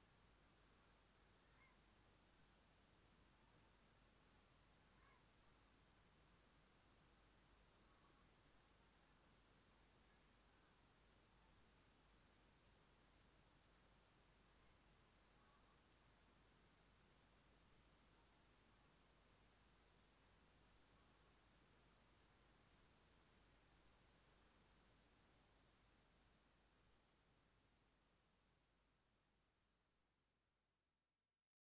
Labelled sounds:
Pink-footed Goose (Anser brachyrhynchus)
- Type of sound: nocturnal flight call